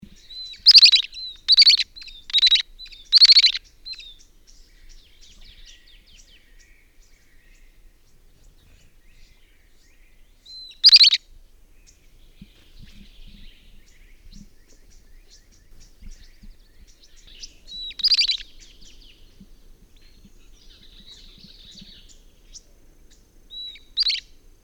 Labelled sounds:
Northern Beardless Tyrannulet (Camptostoma imberbe)
- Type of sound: call
- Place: California Gulch, Santa Cruz Co., Arizona, United States
- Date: 2009-05-22 07:00
- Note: agressive calls